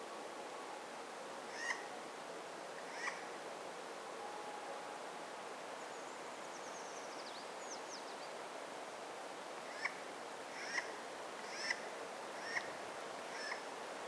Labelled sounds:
Spotted Nutcracker (Nucifraga caryocatactes)
- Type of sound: call
- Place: Ermistu, Pärnu City, Pärnu County, Estonia
- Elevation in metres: 40
- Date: 2024-03-24 09:30